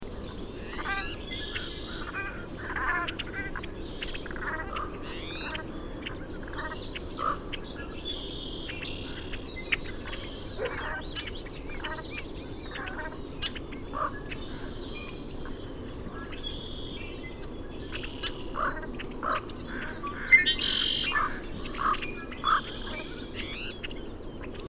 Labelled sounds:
Brant Goose (Branta bernicla)
- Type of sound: call
- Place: Island View Beach, Central Saanich, Vancouver Island, BC, Canada
- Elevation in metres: 0
- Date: 2013-03-30 09:29